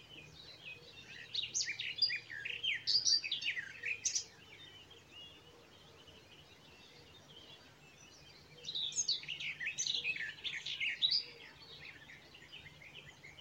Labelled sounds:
Garden Warbler (Sylvia borin)
- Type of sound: song